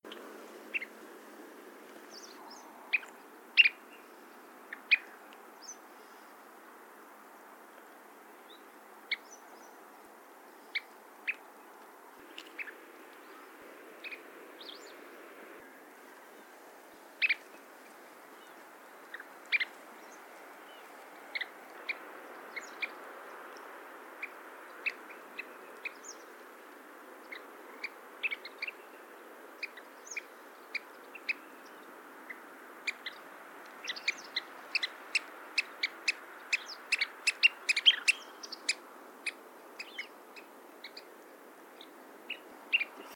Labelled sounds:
Kentish Plover (Charadrius alexandrinus)
- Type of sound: call
- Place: Buan-gun, Jeollabuk-do, South Korea
- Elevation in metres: 0
- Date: 2017-04-06 18:30